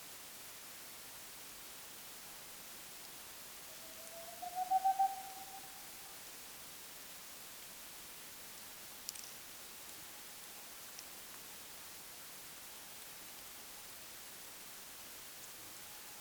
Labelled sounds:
Boreal Owl (Aegolius funereus)
- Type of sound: song